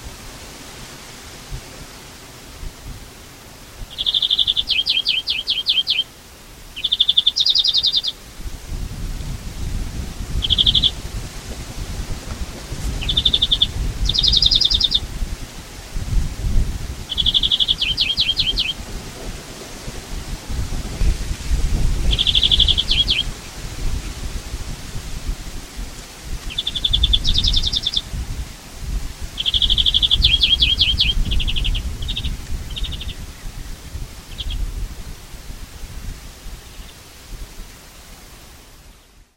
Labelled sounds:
European Greenfinch (Chloris chloris)
- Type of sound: song